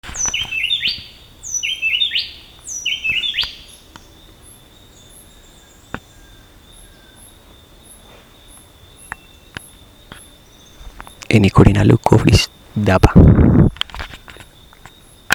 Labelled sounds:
Grey-breasted Wood Wren (Henicorhina leucophrys)
- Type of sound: song
- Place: Dapa, Valle del Cauca, Colombia
- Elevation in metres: 1700
- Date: 2014-02-23 09:00